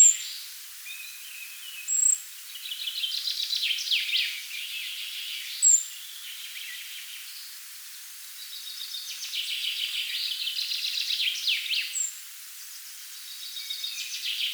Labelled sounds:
Eurasian Treecreeper (Certhia familiaris)